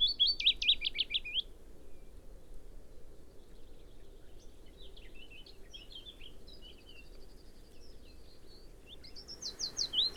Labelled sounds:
Willow Warbler (Phylloscopus trochilus)
- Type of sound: song